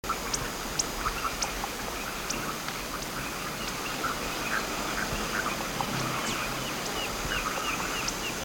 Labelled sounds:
White-tailed Goldenthroat (Polytmus guainumbi)
- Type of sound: call, calls while foraging
- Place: General location in Beni Department, Bolivia
- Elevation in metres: 125
- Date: 1999-07-27